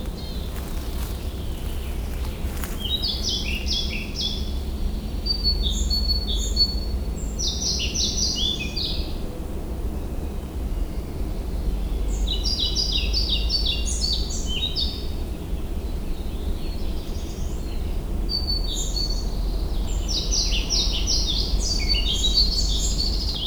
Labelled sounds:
European Pied Flycatcher (Ficedula hypoleuca)
- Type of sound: song